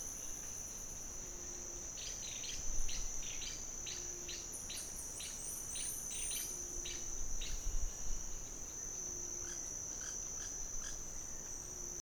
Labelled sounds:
Golden-winged Tody-Flycatcher (Poecilotriccus calopterus)
- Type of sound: song
- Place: Nuevo mundo - Orito, Putumayo, Colombia
- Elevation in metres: 1000
- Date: 2016-02-29 09:13